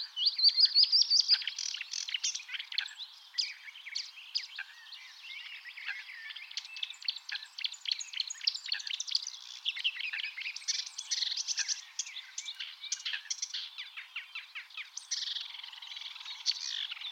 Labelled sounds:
Marsh Warbler (Acrocephalus palustris)
- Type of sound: song